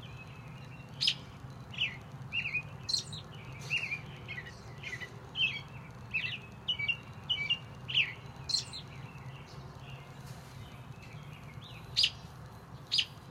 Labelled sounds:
American Robin (Turdus migratorius)